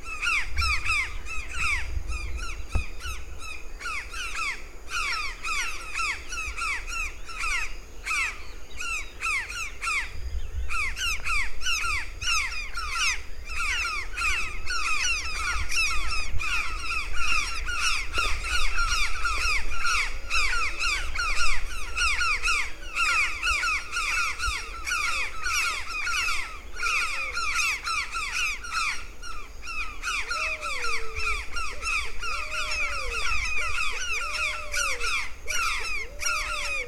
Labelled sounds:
Azure Jay (Cyanocorax caeruleus)
- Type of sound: song